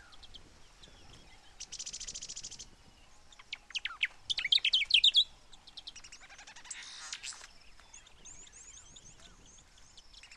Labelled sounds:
Moustached Grass Warbler (Melocichla mentalis)
- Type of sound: song